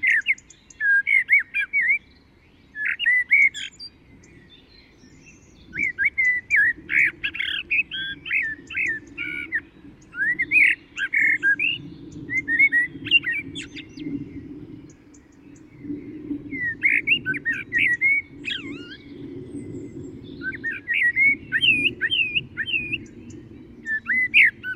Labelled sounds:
Common Blackbird (Turdus merula)
- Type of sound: song